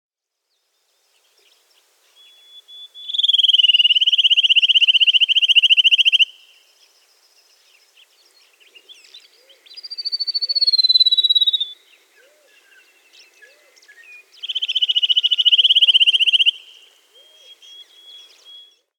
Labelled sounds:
Rufous Songlark (Cincloramphus mathewsi)
- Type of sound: song
- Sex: male
- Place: White Cliffs, Central Darling Shire Council, New South Wales, Australia
- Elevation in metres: 160
- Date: 2020-08-24 08:30